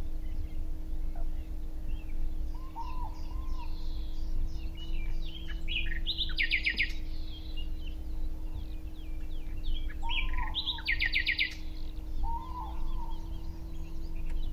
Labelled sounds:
Common Nightingale (Luscinia megarhynchos)
- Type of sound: song